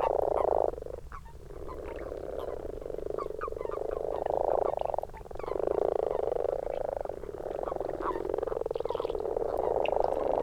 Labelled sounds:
Common Frog (Rana temporaria)
- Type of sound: advertisement call